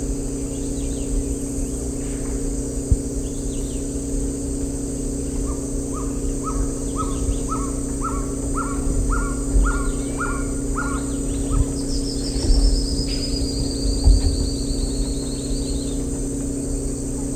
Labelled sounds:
Amazonian Trogon (Trogon ramonianus)
- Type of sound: duet